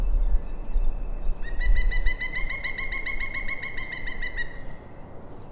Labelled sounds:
Pileated Woodpecker (Dryocopus pileatus)
- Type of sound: call
- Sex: male
- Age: adult
- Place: Parc Nicolas-Viel, Montréal, Québec, Canada
- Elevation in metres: 20
- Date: 2022-04-15 06:37
- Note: Male perched high in a Maple tree. Distance from recorder about 20 m. Urban park with tall trees (maple, poplar, ash) Weather : 6 oC, cloudy, light wind No editing